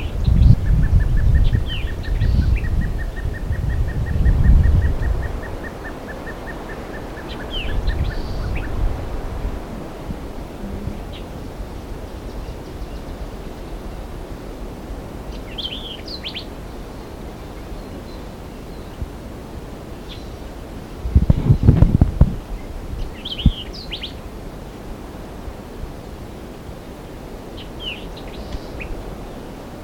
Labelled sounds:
White-eyed Vireo (Vireo griseus)
- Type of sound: song